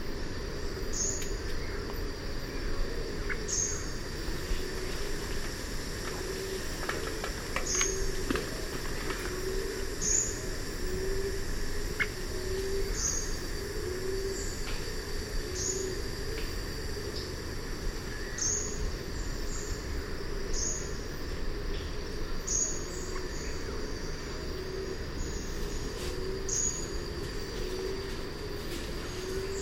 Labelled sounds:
Northern Golden Bulbul (Hypsipetes longirostris)
- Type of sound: call
- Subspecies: platenae
- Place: Tamako, Kabupaten Kepulauan Sangihe, Sulawesi Utara, Indonesia
- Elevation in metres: 550
- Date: 2017-07-26 09:00
- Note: soft calls from pair in response to playback